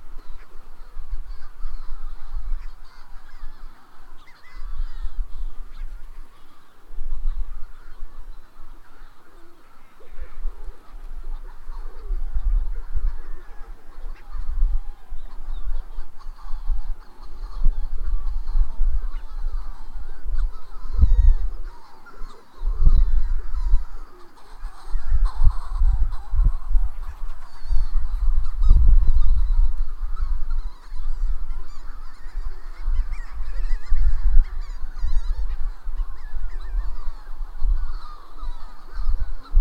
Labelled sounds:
Manx Shearwater (Puffinus puffinus)